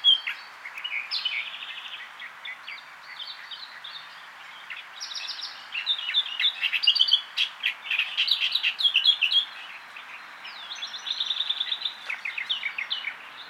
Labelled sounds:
Australian Reed Warbler (Acrocephalus australis)
- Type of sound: song